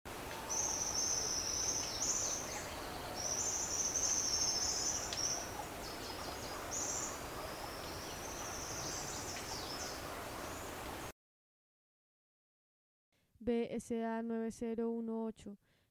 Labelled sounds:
Tropical Kingbird (Tyrannus melancholicus)